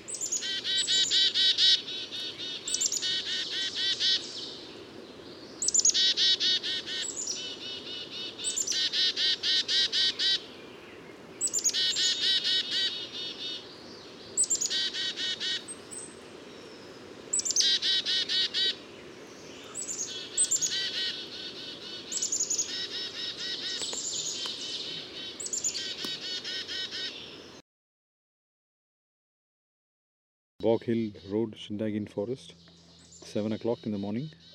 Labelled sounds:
Black-capped Chickadee (Poecile atricapillus)